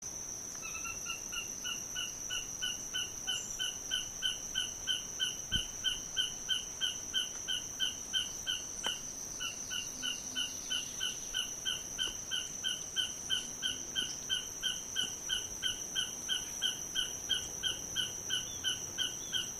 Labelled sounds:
Narino Tapaculo (Scytalopus vicinior)
- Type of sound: song
- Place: 3 km NE of Junin, Barbacoas, Nariño, Colombia
- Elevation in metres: 950
- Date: 2016-08-14 15:00